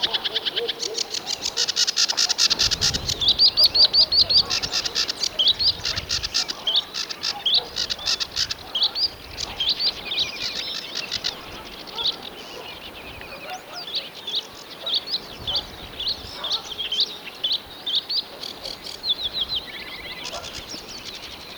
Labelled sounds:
Sedge Warbler (Acrocephalus schoenobaenus)
- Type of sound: song
- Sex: male
- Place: Gmina Urszulin (near Wincencin), Włodawa County, Lublin Voivodeship, Poland
- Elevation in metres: 170
- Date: 2021-05-10 07:30